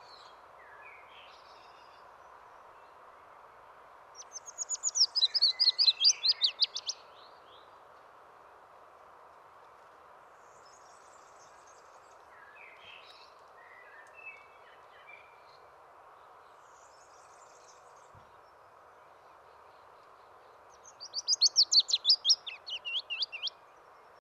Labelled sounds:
Willow Warbler (Phylloscopus trochilus)
- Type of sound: song